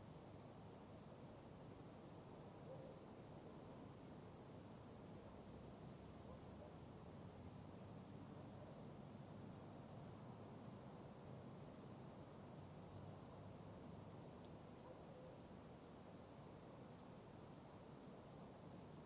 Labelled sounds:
Tawny Owl (Strix aluco)
- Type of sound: song